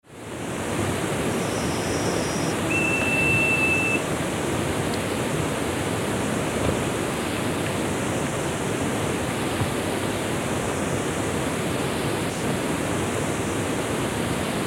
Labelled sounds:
Paramo Seedeater (Catamenia homochroa)
- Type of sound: song
- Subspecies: homochroa
- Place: Pichincha: Loma Yanayacu Polylepis forest, Volcán Pichincha, Ecuador
- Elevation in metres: 3750
- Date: 1996-03-14